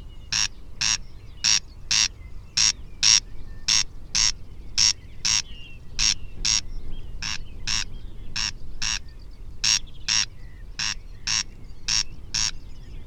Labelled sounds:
Corn Crake (Crex crex)
- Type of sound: song